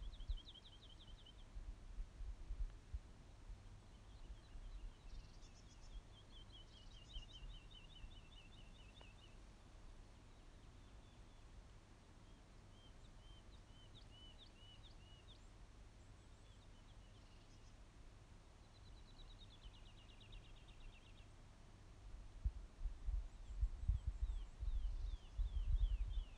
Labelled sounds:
Woodlark (Lullula arborea)
- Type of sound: song